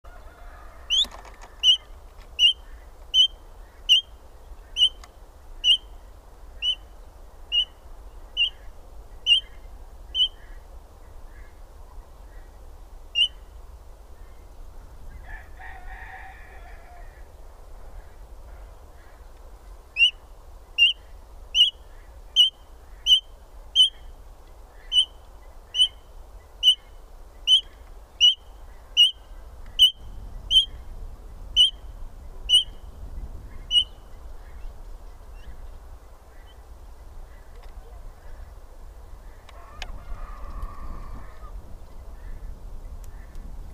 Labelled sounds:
Black-winged Kite (Elanus caeruleus)
- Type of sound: call, flight call
- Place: espartinas, sevilla, andalucía, Spain
- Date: 2017-01-20